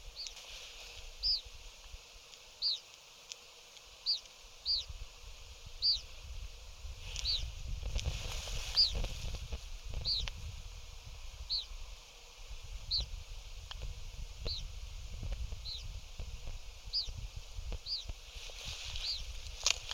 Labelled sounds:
Dark-winged Miner (Geositta saxicolina)
- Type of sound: call